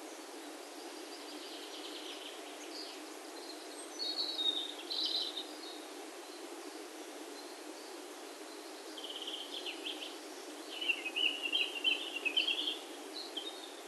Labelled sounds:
European Robin (Erithacus rubecula)
- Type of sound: song